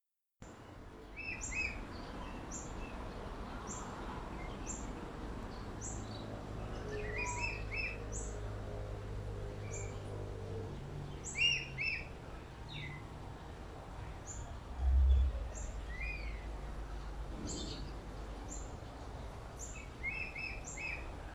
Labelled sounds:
Crested Serpent Eagle (Spilornis cheela)
- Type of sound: call
- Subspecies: richmondi
- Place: Stapok area of Batu Kawa, Bahagian Kuching, Sarawak, Malaysia
- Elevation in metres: 10
- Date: 2020-11-08 11:19
- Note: Observing the resident eagle by roadside, it was soaring and circling during the period while calling, with both the standard three-tone whistle and another form of singular whistle. Same bird as XC639440